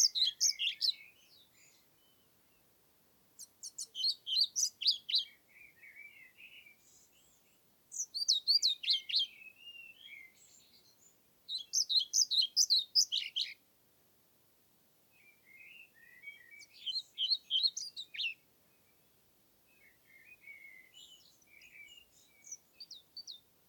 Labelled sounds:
European Pied Flycatcher (Ficedula hypoleuca)
- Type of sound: song